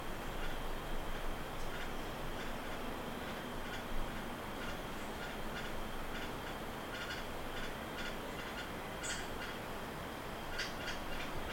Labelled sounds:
Gorgeted Wood Quail (Odontophorus strophium)
- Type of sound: call
- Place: PNN Alto Guanentá-Reserva Cachalú, Encino, Santander, Colombia
- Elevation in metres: 2000